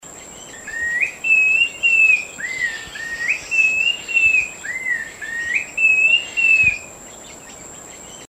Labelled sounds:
Oriole Warbler (Hypergerus atriceps)
- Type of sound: song
- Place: Tanji Reserve, Gambia
- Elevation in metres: 30
- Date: 2008-11-14 12:16